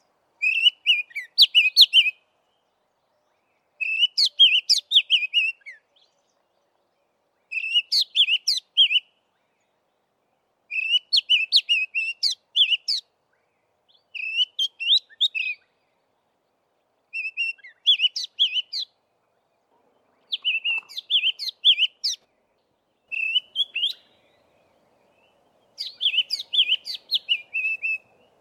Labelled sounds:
White-browed Scrub Robin (Cercotrichas leucophrys)
- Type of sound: song
- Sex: male
- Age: adult
- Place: Makana Local Municipality (near KwaNdwanyana), Amatole, Eastern Cape, South Africa
- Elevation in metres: 70
- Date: 2022-04-02 12:00
- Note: Bird seen singing from inside and Acacia tree along the roadside on an overcast and sometimes drizzly day in autumn